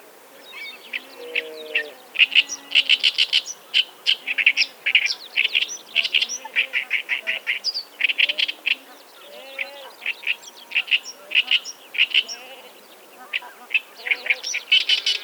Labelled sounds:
Oriental Reed Warbler (Acrocephalus orientalis)
- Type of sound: song